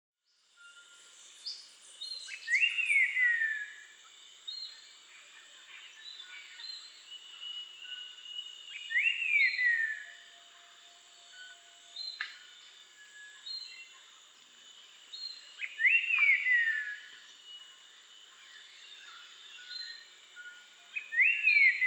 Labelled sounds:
Slate-colored Grosbeak (Saltator grossus)
- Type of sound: song
- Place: Mozeskreek area, W Suriname, Suriname
- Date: 2014-03-14 09:30